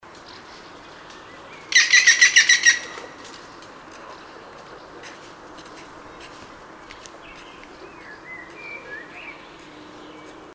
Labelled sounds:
European Green Woodpecker (Picus viridis)
- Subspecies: viridis
- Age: juvenile
- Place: Warszawa, Wisła przy ul. Odkryta, Poland
- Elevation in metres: 80
- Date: 2011-07-14 12:00